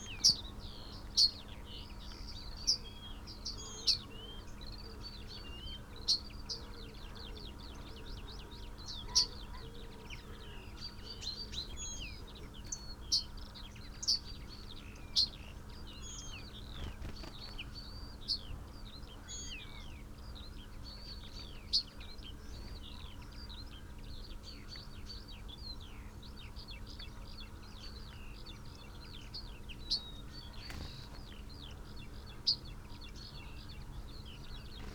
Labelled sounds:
Yellowhammer (Emberiza citrinella)
- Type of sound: call
- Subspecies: citrinella
- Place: Great Britain (near Helperthorpe), North Yorkshire, England, United Kingdom
- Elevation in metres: 80
- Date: 2019-03-22 06:28
- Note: Yellowhammer call ... not filtered ... SASS used as front line mic ... background noise ... taken from extended recording